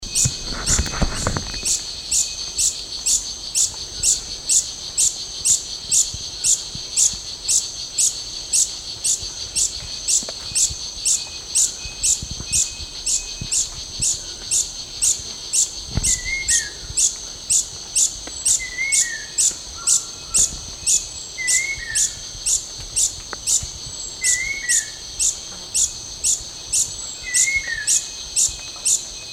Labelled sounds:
Long-billed Hermit (Phaethornis longirostris)
- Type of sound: song
- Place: La Selva Biological Station, Sarapiqui, Heredia, Costa Rica
- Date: 2010-05-21 6:50